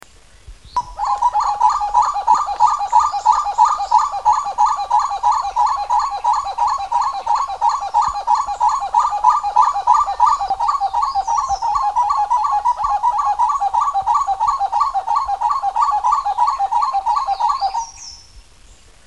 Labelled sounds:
Spot-winged Wood Quail (Odontophorus capueira)
- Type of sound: song
- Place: Hotel do Ype, Itatiaia NP, Rio de Janeiro state, Brazil
- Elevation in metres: 1100
- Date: 2001-10-19 10:00